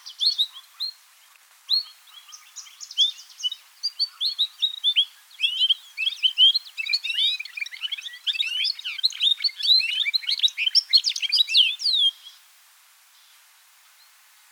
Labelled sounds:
Yemen Linnet (Linaria yemenensis)
- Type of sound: song